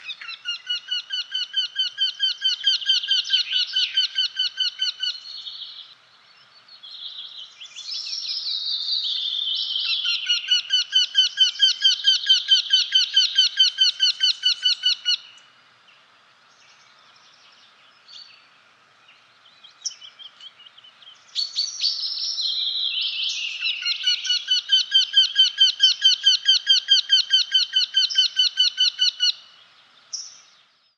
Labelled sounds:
Eurasian Wryneck (Jynx torquilla)
- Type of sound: song
- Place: Bådahällan, Umeå Municipality, Västerbotten County, Sweden
- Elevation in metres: 0
- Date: 2023-05-14 07:00
- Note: SNR 44dB (ISO/ITU)